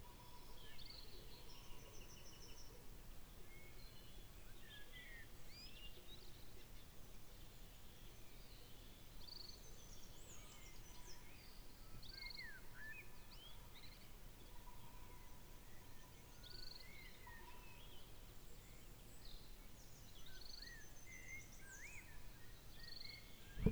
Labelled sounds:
Atlantic Canary (Serinus canaria)
- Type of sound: song